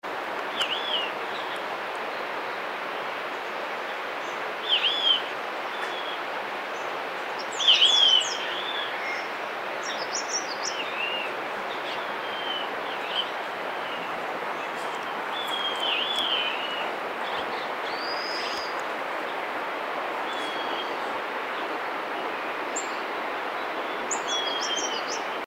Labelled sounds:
White-throated Laughingthrush (Pterorhinus albogularis)
- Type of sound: call
- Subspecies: albogularis
- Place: Jigme Dorji National Park, Tashitang, Bhutan
- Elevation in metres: 1700
- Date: 2012-11-07 09:00